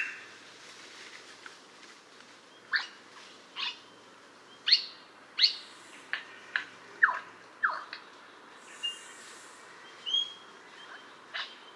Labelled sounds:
Albert's Lyrebird (Menura alberti)
- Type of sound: song